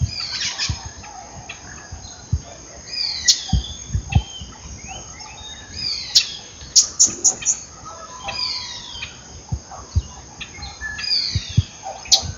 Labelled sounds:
Cebu Flowerpecker (Dicaeum quadricolor)